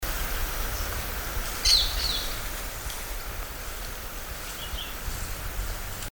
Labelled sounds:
Plain Parakeet (Brotogeris tirica)
- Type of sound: call
- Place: Fazenda Capricornio, Ubatuba, Sao Paulo, Brazil
- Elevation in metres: 80
- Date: 2005-02-16 08:49
- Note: One bird perched